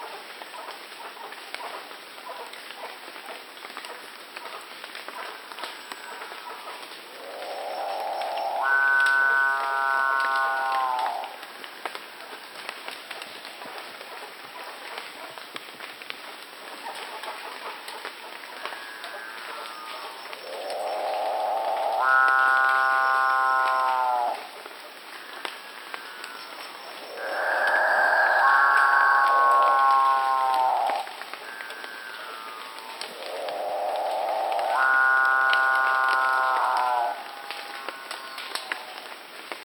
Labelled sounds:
Capuchinbird (Perissocephalus tricolor)
- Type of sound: lekking